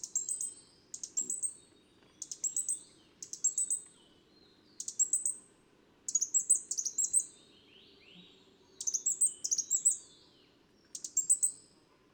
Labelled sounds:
Fire-breasted Flowerpecker (Dicaeum ignipectus)
- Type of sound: song